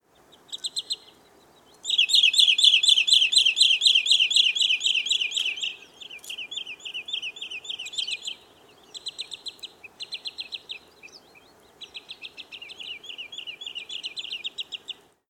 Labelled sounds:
Wood Sandpiper (Tringa glareola)
- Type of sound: song
- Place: Ammarnas, Swedish Lapland, Sweden
- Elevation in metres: 420
- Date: 2020-06-01 05:00